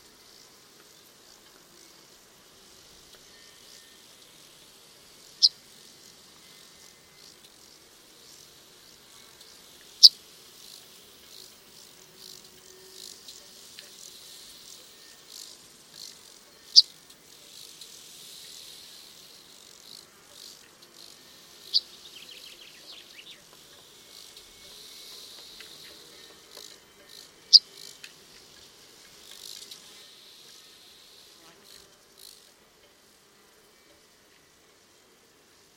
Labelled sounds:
Yellowhammer (Emberiza citrinella)
- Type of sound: call